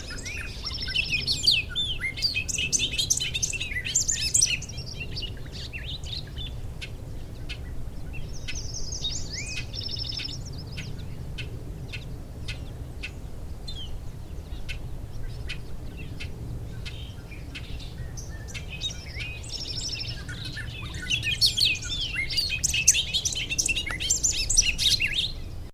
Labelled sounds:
Bobolink (Dolichonyx oryzivorus)